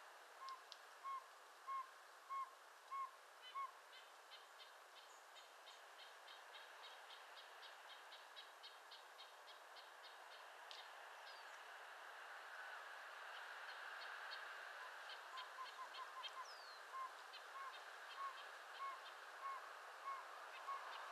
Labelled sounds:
Mountain Pygmy Owl (Glaucidium gnoma)
- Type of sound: call